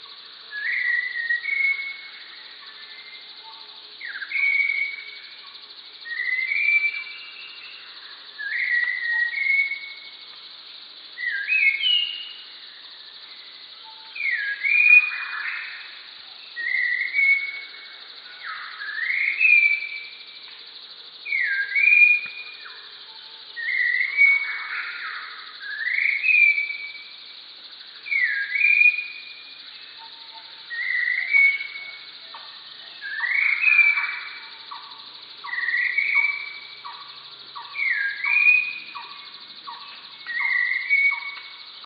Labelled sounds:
White-chested Alethe (Chamaetylas fuelleborni)
- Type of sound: song